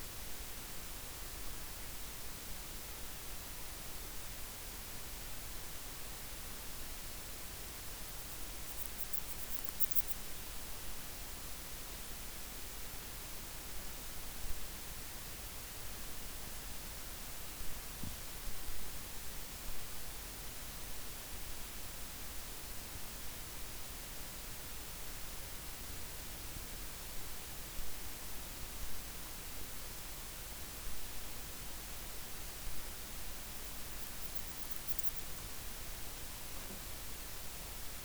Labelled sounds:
Odontura stenoxypha